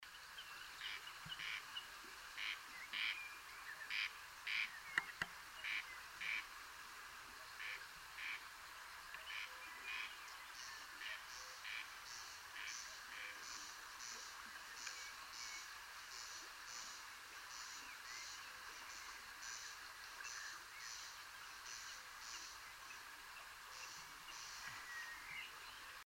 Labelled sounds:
Corn Crake (Crex crex)
- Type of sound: song
- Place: Bavaria (near Murnau am Staffelsee), Oberbayern, Bayern, Germany
- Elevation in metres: 650
- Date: 2017-05-29 22:30